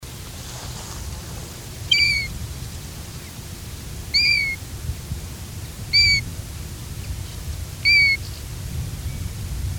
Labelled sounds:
European Golden Plover (Pluvialis apricaria)
- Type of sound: calls from flushed flock of 8
- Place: Keldsnor, Denmark
- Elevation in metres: 1
- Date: 1986-08-09
- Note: Tape ref. B_365-367